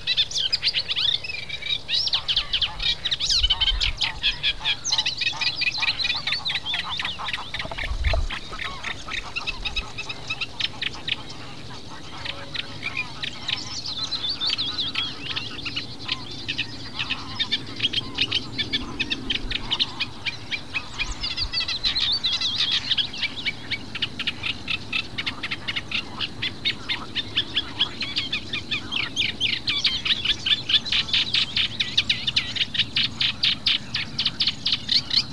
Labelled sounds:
Eurasian Reed Warbler (Acrocephalus scirpaceus)
- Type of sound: song